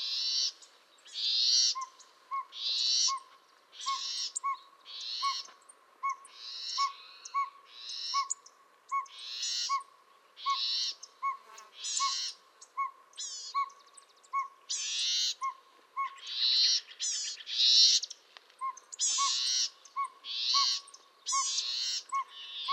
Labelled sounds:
Northern Pygmy Owl (Glaucidium californicum)